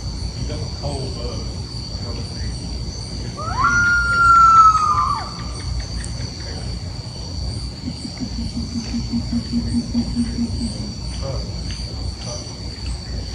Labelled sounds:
Philippine Eagle-Owl (Bubo philippensis)
- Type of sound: call